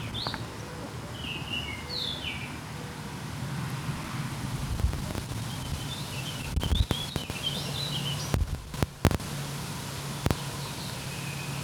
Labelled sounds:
Warbling Vireo (Vireo gilvus)
- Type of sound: song
- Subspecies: gilvus
- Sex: male
- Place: 10 (near Bossier City), Bossier Parish, Louisiana, United States
- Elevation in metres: 50
- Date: 2015-05-31 06:18
- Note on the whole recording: Fol XC323675. Breeding